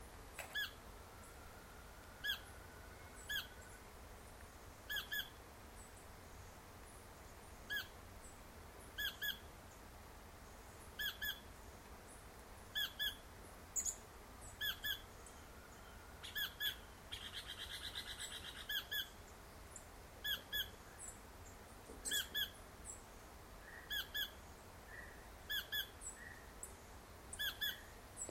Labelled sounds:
Mouse-colored Tapaculo (Scytalopus speluncae)
- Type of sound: call
- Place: KM8.5, Agulhas Negras road, P. N. Itatiaia, Rio de Janeiro state, Brazil
- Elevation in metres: 2150
- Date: 2012-02-19 7:39
- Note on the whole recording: Natural vocalisation. Distance to mic. 3m. Probably female, based on call and plumage